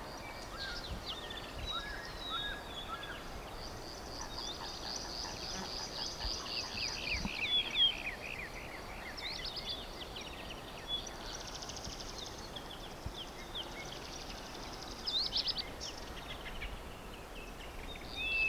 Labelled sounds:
Common Scimitarbill (Rhinopomastus cyanomelas)
- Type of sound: call